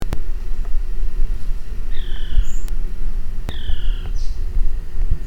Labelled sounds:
Collared Trogon (Trogon collaris)
- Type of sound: call
- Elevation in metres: 1307
- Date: 2011-12-04 09:21